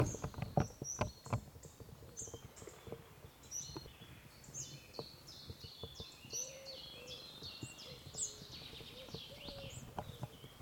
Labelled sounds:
Hawfinch (Coccothraustes coccothraustes)
- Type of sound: call, flight call
- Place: Saint-Brice, Mayenne, Pays de la Loire, France
- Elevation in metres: 70
- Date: 2021-03-28 09:00